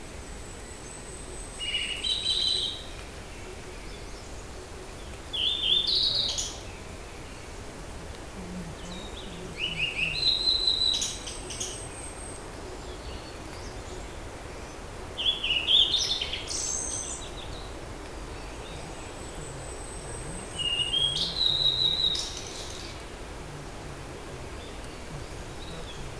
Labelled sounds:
Blue-and-white Flycatcher (Cyanoptila cyanomelana)
- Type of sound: song